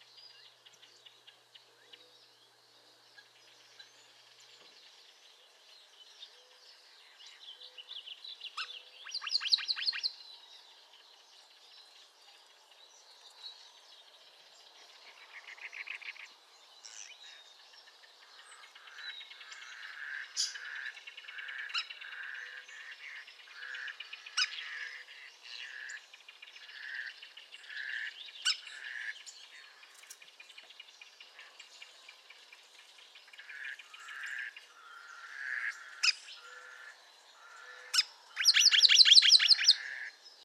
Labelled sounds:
Canyon Towhee (Melozone fusca)